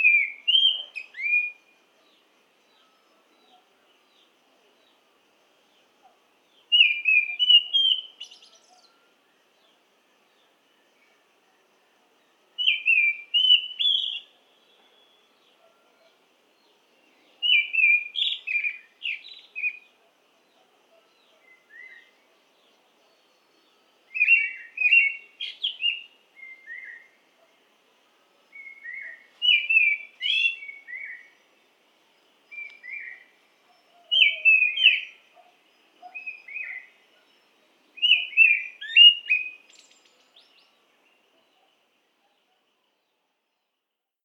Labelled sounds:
Grey-winged Blackbird (Turdus boulboul)
- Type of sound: song